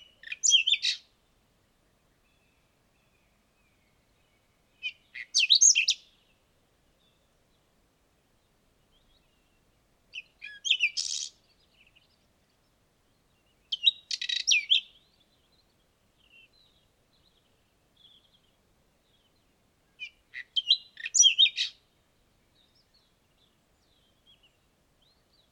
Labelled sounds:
Whinchat (Saxicola rubetra)
- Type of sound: song